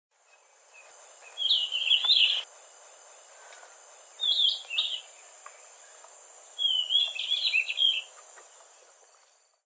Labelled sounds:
Yellow-rumped Flycatcher (Ficedula zanthopygia)
- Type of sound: song
- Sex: male
- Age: adult
- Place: Sungai Congkak, Selangor, Malaysia
- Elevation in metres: 150
- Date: 2021-03-03 09:00